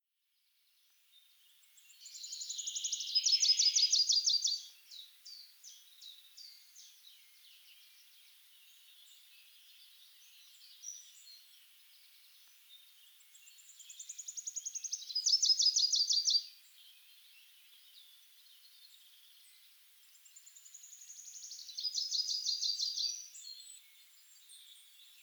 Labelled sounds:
Wood Warbler (Phylloscopus sibilatrix)
- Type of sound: aberrant, song
- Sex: male
- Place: Emst, Epe, Gelderland, Netherlands
- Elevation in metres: 40
- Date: 2017-06-14 05:27